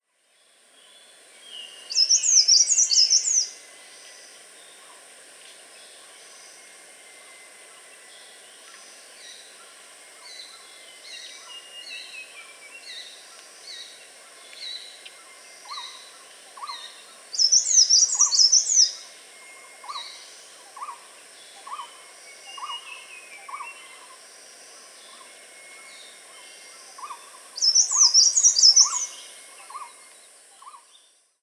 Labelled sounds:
Davison's Leaf Warbler (Phylloscopus intensior)
- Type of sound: song
- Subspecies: muleyitensis
- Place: Doi Lang West Slope, Doi Pha Hom Pok National Park, Fang, Chiang Mai, Thailand
- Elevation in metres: 1700
- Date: 2021-03-23 15:46
- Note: I would like to know the three background species (excl. the barbet). One is likely Purple Cochoa XC635142. Descending song reminds me of a [Sundaic] Grey-cheeked Bulbul, which is of course impossible